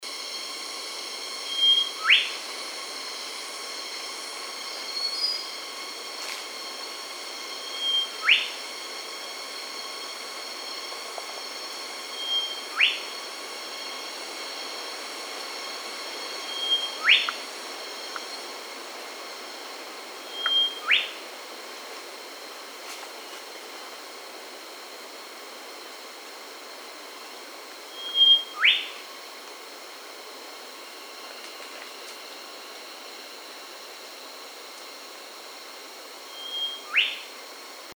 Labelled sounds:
Sulphur-vented Whistler (Pachycephala sulfuriventer)
- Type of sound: song
- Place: Sulawesi, Lore Lindu, mid levels, Anaso Trail, North Lore, Poso, Indonesia
- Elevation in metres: 1900
- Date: 2014-10-02 13:05